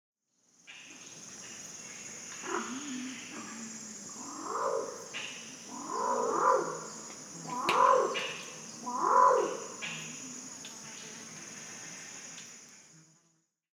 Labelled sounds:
Spice Imperial Pigeon (Ducula myristicivora)
- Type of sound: call, song
- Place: near Marandan Weser, Batanta, Indonesia
- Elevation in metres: 30
- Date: 2019-08-23 08:30